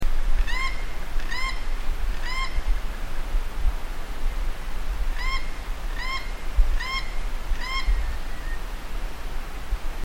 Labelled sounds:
Plate-billed Mountain Toucan (Andigena laminirostris)
- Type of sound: song
- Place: El Chical Road, 10km SSW El Chical, Carchi Province, Ecuador
- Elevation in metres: 1900
- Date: 2012-01-10 08:00